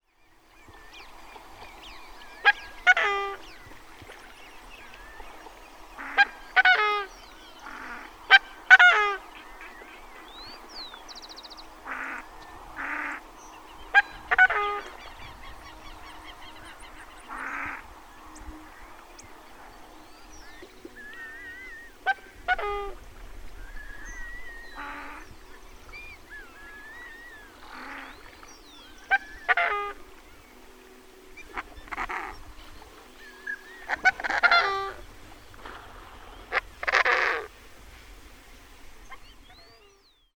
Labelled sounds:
Coscoroba Swan (Coscoroba coscoroba)
- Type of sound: song
- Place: 25 de Mayo, Buenos Aires, Argentina
- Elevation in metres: 40
- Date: 2019-04-18 10:30
- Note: BLL511-01